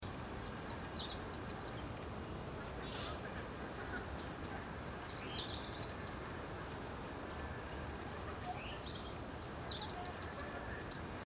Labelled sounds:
Cinnamon-bellied Flowerpiercer (Diglossa baritula)
- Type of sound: song
- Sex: male
- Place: Reserva ecológica del Pedregal de San Angel, Distrito Federal, Mexico
- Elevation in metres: 2300
- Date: 2013-08-16 11:00